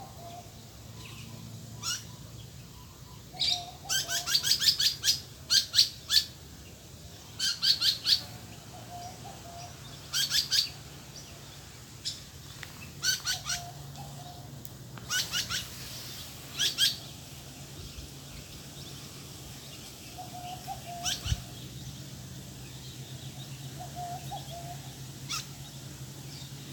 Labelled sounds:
White-gaped Honeyeater (Stomiopera unicolor)
- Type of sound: song
- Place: Muirhead, City of Darwin, Northern Territory, Australia
- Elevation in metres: 20
- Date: 2022-08-09 17:31